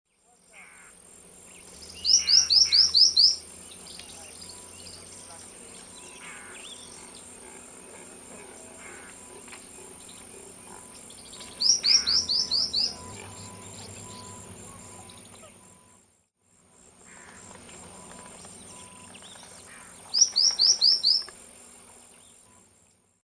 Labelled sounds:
White-browed Gnatcatcher (Polioptila bilineata)
- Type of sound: song
- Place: Manabí: La Segua marsh (Chone lakes), Ecuador
- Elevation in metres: 20
- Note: Moore et al. 2013: Bird Sounds of Ecuador DVD Second interval halved